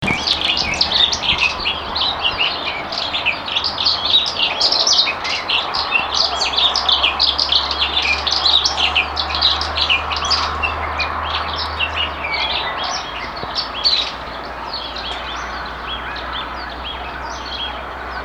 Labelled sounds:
Orange River White-eye (Zosterops pallidus)
- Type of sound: song
- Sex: male
- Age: adult
- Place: Fleurdal, Bloemfontein, Free State, South Africa
- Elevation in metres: 1400
- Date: 2020-12-07 18:00